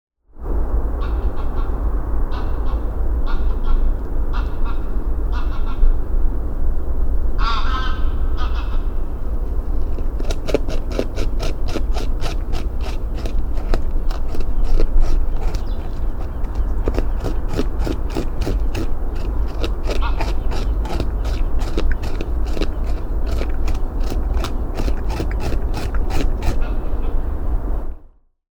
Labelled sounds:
Greylag Goose (Anser anser)
- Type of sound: call, flight call, nocturnal flight call
- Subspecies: anser
- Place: Warszawa, Wisła przy ul. Odkryta, Poland
- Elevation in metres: 80
- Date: 2020-10-11 02:00
- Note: Beaver cutting the Willow tree and mumbling in the background. Natural noise of the city in the background